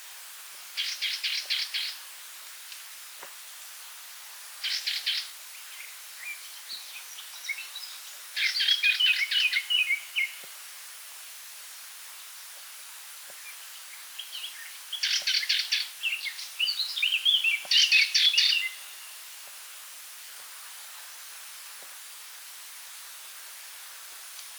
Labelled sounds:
Sardinian Warbler (Curruca melanocephala)
- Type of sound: alarm call